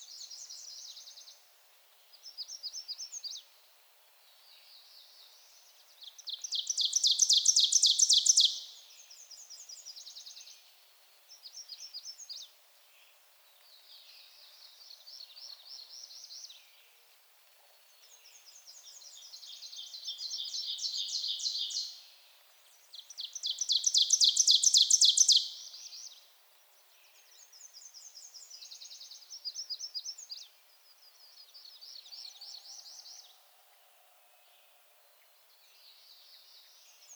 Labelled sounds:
Ovenbird (Seiurus aurocapilla)
- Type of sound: song